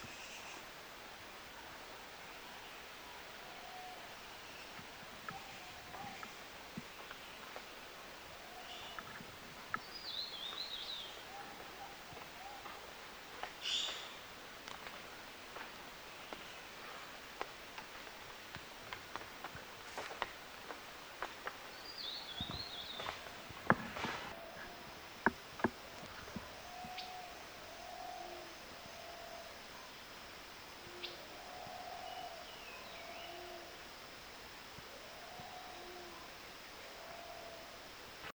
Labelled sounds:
Grey-throated Chat (Granatellus sallaei)